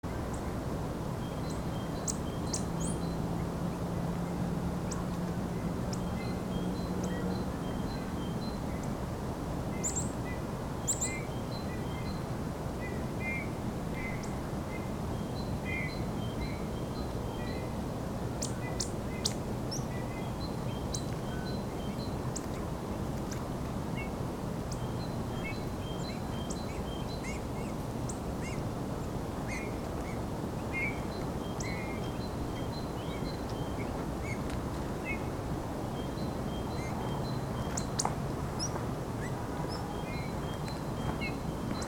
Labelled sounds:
Eurasian Nuthatch (Sitta europaea)
- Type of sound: call
- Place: Cheboksary, Gorod Cheboksary, Chuvashia, Russian Federation
- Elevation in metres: 170
- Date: 2021-03-25 11:00